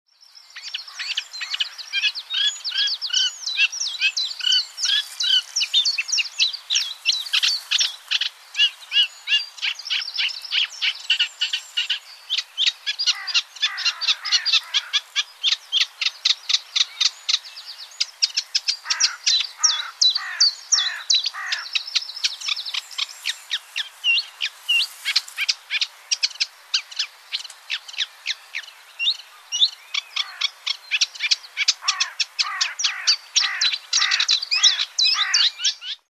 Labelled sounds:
Eurasian Reed Warbler (Acrocephalus scirpaceus)
- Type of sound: song
- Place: Laarne, East Flanders, Flemish Region, Belgium
- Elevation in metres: 0
- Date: 2012-05-14 16:00
- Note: Locatie: Kalkense Meersen, molenmeers, rietboorden en sloten in hooiland